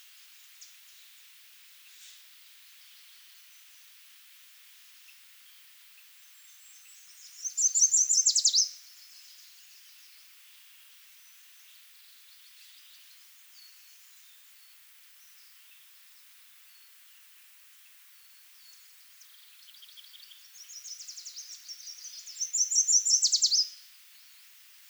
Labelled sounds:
American Yellow Warbler (Setophaga aestiva)
- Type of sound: song